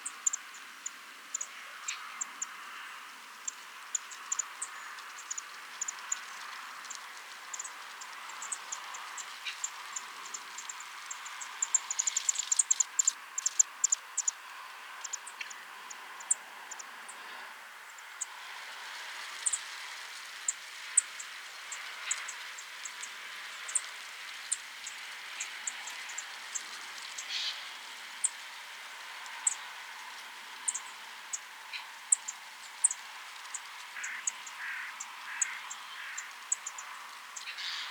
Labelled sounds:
Cirl Bunting (Emberiza cirlus)
- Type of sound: flight call
- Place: Freneuse, Yvelines, Île-de-France, France
- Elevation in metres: 10
- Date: 2018-11-24 16:00